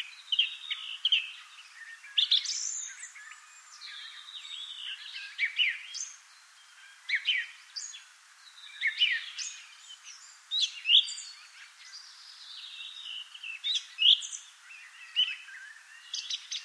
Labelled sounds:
Song Thrush (Turdus philomelos)
- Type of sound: song